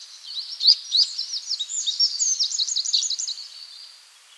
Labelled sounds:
Eurasian Wren (Troglodytes troglodytes)
- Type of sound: song
- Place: Parque Nacional de Monfragüe (near Torrejón el Rubio), Cáceres, Extremadura, Spain
- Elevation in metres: 260
- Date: 2018-07-01 07:00